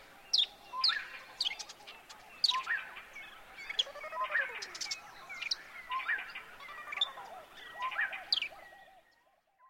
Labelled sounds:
Rock-loving Cisticola (Cisticola emini)
- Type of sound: song
- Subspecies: admiralis
- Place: Parc du W, Tillabéri Region, Niger
- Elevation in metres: 200
- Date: 2018-12-11 08:30